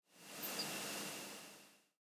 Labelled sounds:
Ortolan Bunting (Emberiza hortulana)
- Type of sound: nocturnal flight call
- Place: Cordes-sur-Ciel, Tarn, Occitanie, France
- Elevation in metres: 280
- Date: 2022-08-17 11:25
- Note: High-pass filtered. d100 + em172